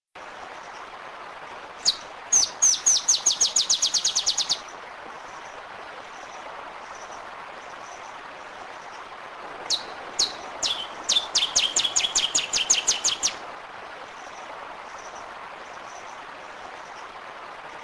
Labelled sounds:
Merida Brushfinch (Atlapetes meridae)
- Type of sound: song
- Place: La Mucuy, Merida, Venezuela
- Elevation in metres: 2000
- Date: 2002-11-25 00:00